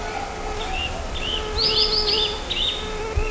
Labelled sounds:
Zimmer's Flatbill (Tolmomyias assimilis)
- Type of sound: call
- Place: Noel Kempff Mercado National Park, Flor de Oro, Bolivia
- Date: 2002-12-06 07:10
- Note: Distance to mike: 20 m. single series of calls. Habitat: Evergreen lowland forest, Forest edge. Ref: NKM13A